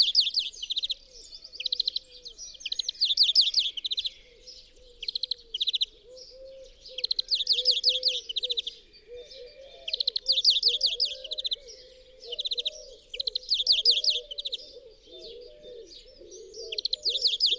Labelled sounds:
European Greenfinch (Chloris chloris)